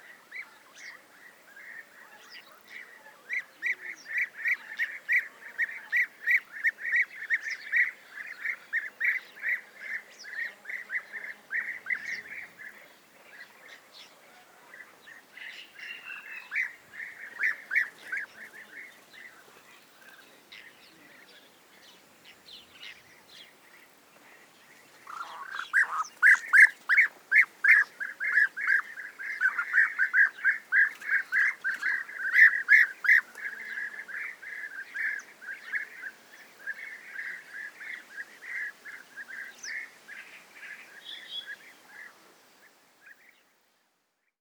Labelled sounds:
European Bee-eater (Merops apiaster)